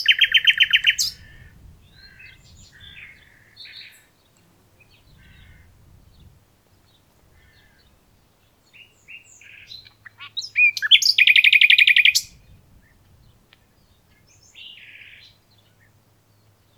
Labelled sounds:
Common Nightingale (Luscinia megarhynchos)
- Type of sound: song